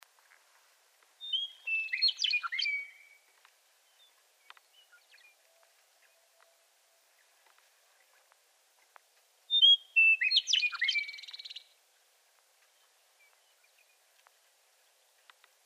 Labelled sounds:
Western Meadowlark (Sturnella neglecta)
- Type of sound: call, song
- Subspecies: neglecta
- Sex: male
- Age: adult
- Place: Long Valley, White Pine County, Nevada, United States
- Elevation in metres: 1900
- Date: 2018-06-10 07:28
- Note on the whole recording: songs and a couple of rattles, another in the background; sage scrub/steppe near juniper hills